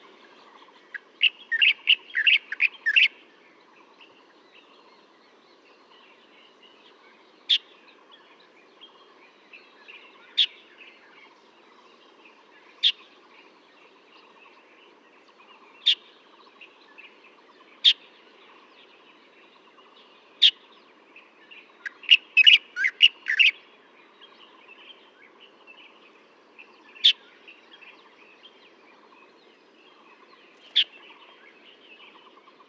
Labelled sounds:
Light-vented Bulbul (Pycnonotus sinensis)
- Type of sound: call, song
- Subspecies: formosae
- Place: Qingshuigou Creek River fish reserve, Lugu Township, Nantou County, Taiwan Province, Taiwan
- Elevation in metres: 240
- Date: 2018-03-17 08:59